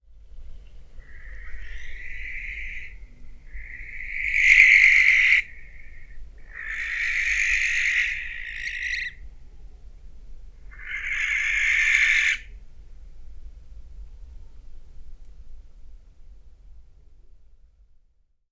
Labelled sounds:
Western Barn Owl (Tyto alba)
- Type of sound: flight call
- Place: La Roche-l'Abeille, Haute-Vienne, Nouvelle-Aquitaine, France
- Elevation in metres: 460
- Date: 2018-12-23 22:00